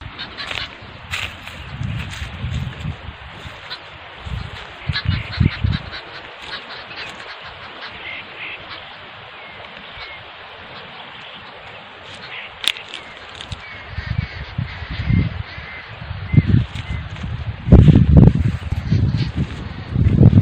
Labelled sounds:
Arrow-marked Babbler (Turdoides jardineii)
- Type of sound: call
- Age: adult
- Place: Mandegee farm, oloitoktok, Kenya
- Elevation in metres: 1500
- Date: 2020-11-15 13:57
- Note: several near the bank of the tsavo river